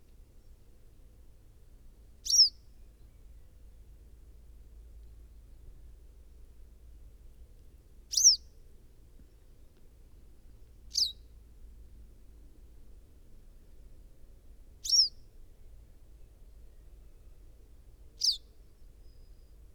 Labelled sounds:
Western Yellow Wagtail (Motacilla flava)
- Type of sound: call